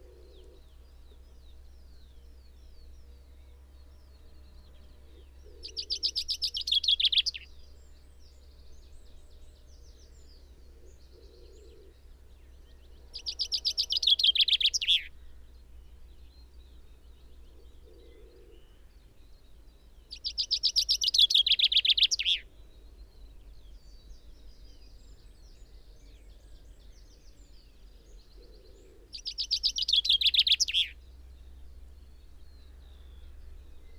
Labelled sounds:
Common Chaffinch (Fringilla coelebs)
- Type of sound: song